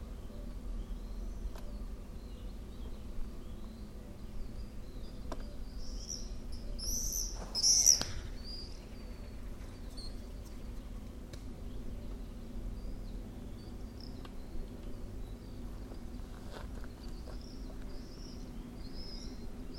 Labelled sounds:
Common Swift (Apus apus)
- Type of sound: song